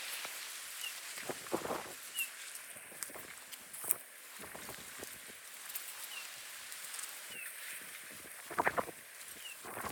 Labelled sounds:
Eurasian Bullfinch (Pyrrhula pyrrhula)
- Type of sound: call
- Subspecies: pyrrhula
- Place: Holland, North Ronaldsay, Orkney, Scotland, United Kingdom
- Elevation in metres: 20
- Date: 2023-10-30 11:30